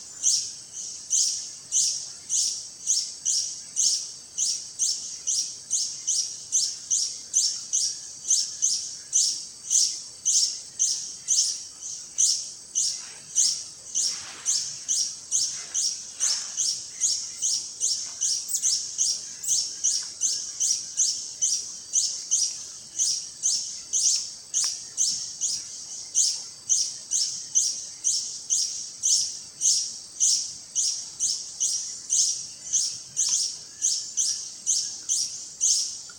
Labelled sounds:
Long-billed Hermit (Phaethornis longirostris)
- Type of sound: song
- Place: Pipeline Road, Soberania National Park, Panama
- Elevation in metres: 70
- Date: 2020-08-11 07:55
- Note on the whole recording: These are different hermits from the ones recorded in XC581989 and XC581993, but the same birds as recorded in XC582001